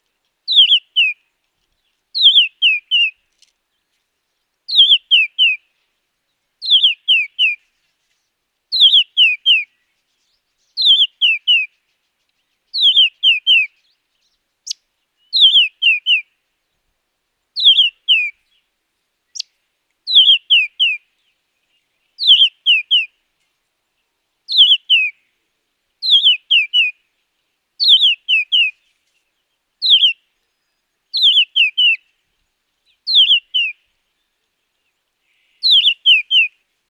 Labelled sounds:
White-browed Scrub Robin (Cercotrichas leucophrys)
- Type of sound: song